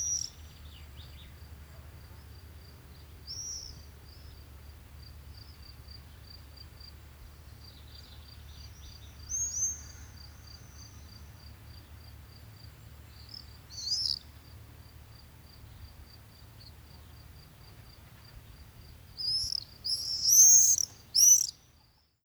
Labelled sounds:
Common Swift (Apus apus)